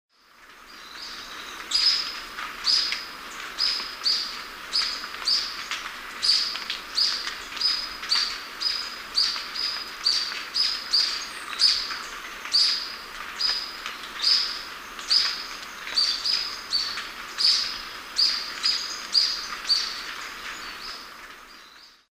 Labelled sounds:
Golden-crowned Flycatcher (Myiodynastes chrysocephalus)
- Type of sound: alarm call
- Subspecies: minor
- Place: Esmeraldas: Río Negro Chico, S of Alto Tambo, Ecuador
- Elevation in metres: 1100